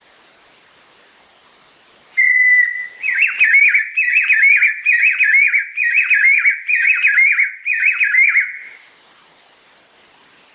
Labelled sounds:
Singing Quail (Dactylortyx thoracicus)
- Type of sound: song
- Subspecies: fuscus
- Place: PN La Tigra, sendero Reales Minas, Honduras
- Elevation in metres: 1800
- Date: 2015-10-24 10:30